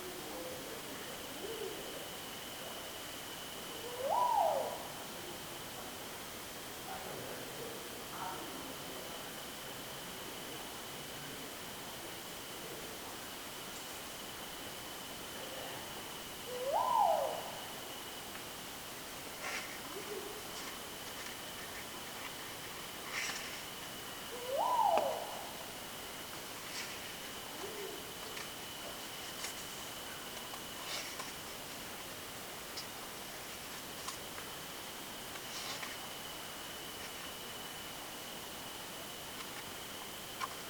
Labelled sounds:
African Wood Owl (Strix woodfordii)
- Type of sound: call